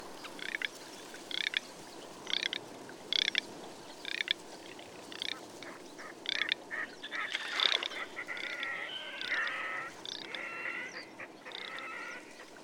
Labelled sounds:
Garganey (Spatula querquedula)
- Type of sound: advertising calls
- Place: steppe lake, Kazakhstan
- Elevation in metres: 373
- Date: 2011-04-30 10:30